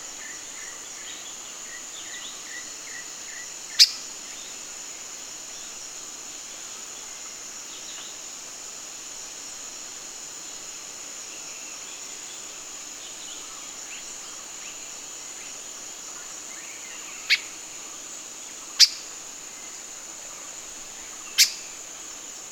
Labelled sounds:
Little Spiderhunter (Arachnothera longirostra)
- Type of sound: call